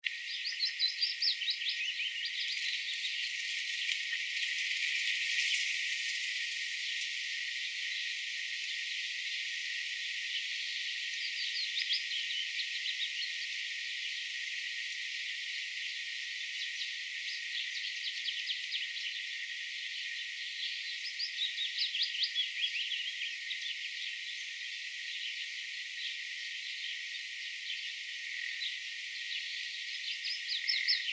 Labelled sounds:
Willow Warbler (Phylloscopus trochilus)
- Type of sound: subsong
- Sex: male
- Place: paseo de san juan de aznalfarache, sevilla, andalucía, Spain
- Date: 2015-04-11
- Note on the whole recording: A migrant male. Near a river with vegetation of orange trees, poplars, tamarix and reeds. Un macho migrante haciendo escala. Un paseo a la orilla del río con vegetación de chopos, naranjos, tarajes y carrizos